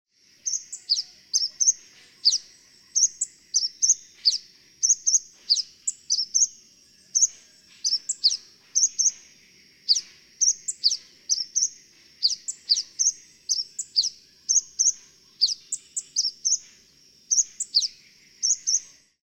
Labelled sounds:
Van Hasselt's Sunbird (Leptocoma brasiliana)
- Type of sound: song
- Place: Rainforest Discovery Center, Sepilok, Sabah, Borneo, Malaysia
- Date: 2017-02-10 06:45